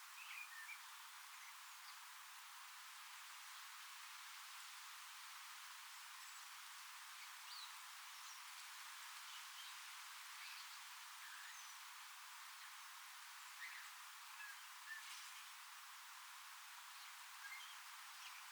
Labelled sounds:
Common Blackbird (Turdus merula)
- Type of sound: song